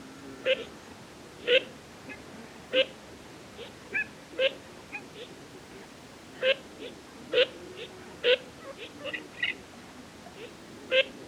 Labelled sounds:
Eurasian Teal (Anas crecca)